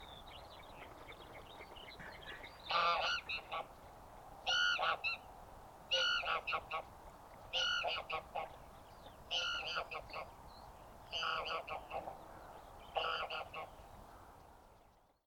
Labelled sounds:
Greylag Goose (Anser anser)
- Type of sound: call
- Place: Arrondissement de Fontenay-le-Comte (near Lairoux), Vendée, Pays de la Loire, France
- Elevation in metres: 0
- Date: 2022-02-25 11:00